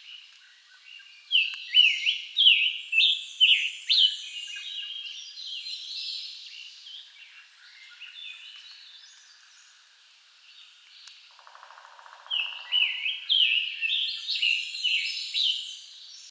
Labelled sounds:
Scarlet Tanager (Piranga olivacea)
- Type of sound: song